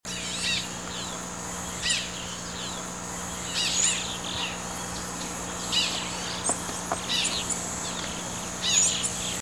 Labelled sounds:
Crimson-backed Tanager (Ramphocelus dimidiatus)
- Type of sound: call
- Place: Summit Gardens, Panama
- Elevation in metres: 100
- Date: 2002-08-03
- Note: Score for one soft 'che' call